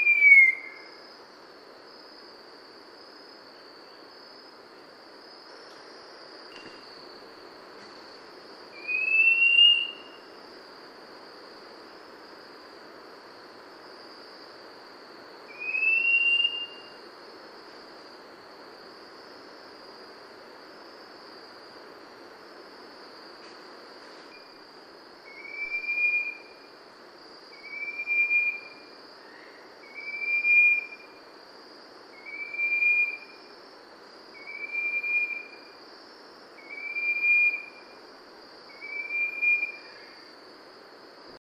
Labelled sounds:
Southern Shrikebill (Clytorhynchus pachycephaloides)
- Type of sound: song